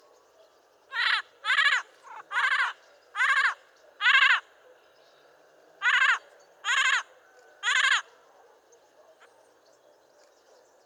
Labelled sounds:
Yellow-headed Amazon (Amazona oratrix)
- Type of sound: call
- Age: adult
- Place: Guadalupe Hidalgo, San Lorenzo Cacaotepec, Oaxaca, Mexico
- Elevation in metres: 1600
- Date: 2021-10-21 07:30